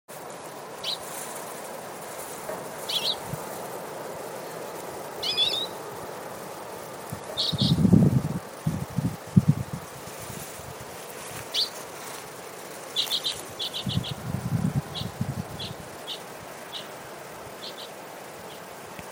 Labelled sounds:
Arctic Redpoll (Acanthis hornemanni)
- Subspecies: hornemanni
- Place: Norwick on Unst, United Kingdom
- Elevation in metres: 40
- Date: 2020-10-22 09:30